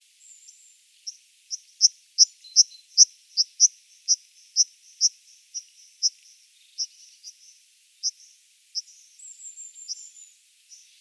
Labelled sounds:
White-throated Dipper (Cinclus cinclus)
- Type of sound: flight call
- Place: Augsburg, Lech km 47, 0--km 50, 4, Germany
- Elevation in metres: 500
- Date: 2014-01-16 09:30
- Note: in mixed forest, at riverside "Lech"